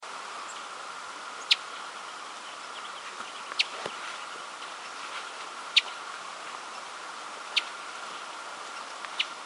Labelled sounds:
Hepatic Tanager (Piranga hepatica)
- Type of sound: call
- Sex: male
- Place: Morelia, Michoacán, Mexico
- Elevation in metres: 2000
- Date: 2013-03-27 10:03
- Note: Alimentandose de los frutos de un Granjeno (Celtis palida). Amplificado 14.5 db, Filtro High pass 6db